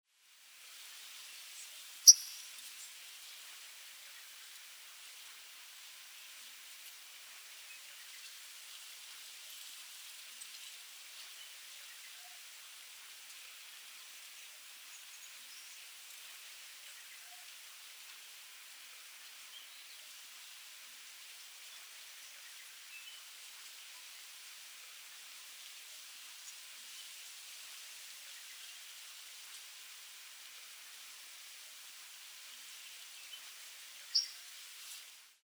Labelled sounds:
White-tailed Blue Flycatcher (Elminia albicauda)
- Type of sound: flight call
- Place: Buhoma, Bwindi Impenetrable Forest, Uganda
- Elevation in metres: 1500
- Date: 2015-03-01 14:45
- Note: One individual calling twice when flycatching from a low perch. Habitat: garden, secondary evergreen forest